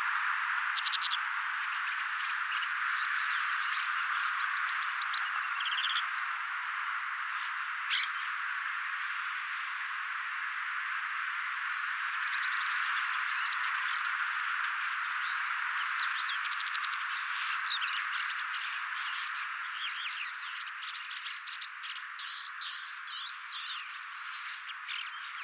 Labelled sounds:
White-banded Mockingbird (Mimus triurus)